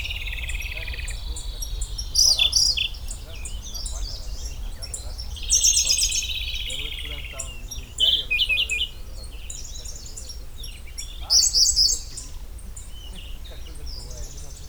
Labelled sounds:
Siberian Blue Robin (Larvivora cyane)
- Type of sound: song